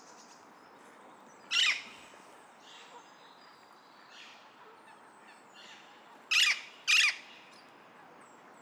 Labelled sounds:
Rose-ringed Parakeet (Psittacula krameri)
- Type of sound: call
- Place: West Park, Wolverhampton, United Kingdom
- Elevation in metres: 130
- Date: 2024-02-18 09:32